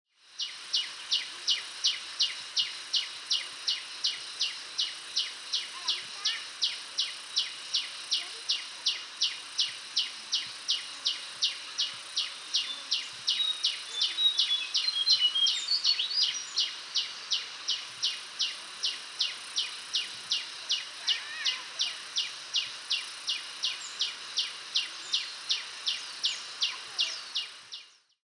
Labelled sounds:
Common Tailorbird (Orthotomus sutorius)
- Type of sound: song
- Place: Old road area. Fraser's Hill (Bukit Fraser), Pahang, Malaysia
- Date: 2014-05-26 16:00